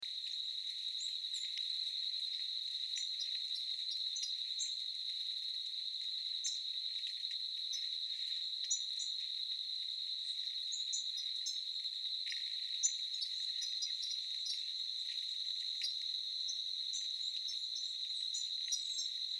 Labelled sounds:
Black-chinned Mountain Tanager (Anisognathus notabilis)
- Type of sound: call
- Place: Near El Cairo, Choco, Colombia
- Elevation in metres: 1800
- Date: 2008-02-15 12:20
- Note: A common bird here